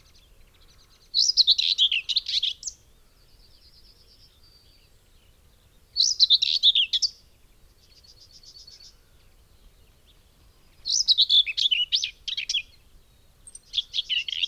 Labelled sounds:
Common Whitethroat (Curruca communis)